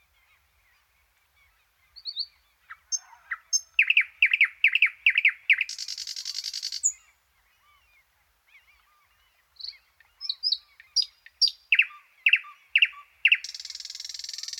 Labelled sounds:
Thrush Nightingale (Luscinia luscinia)
- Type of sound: song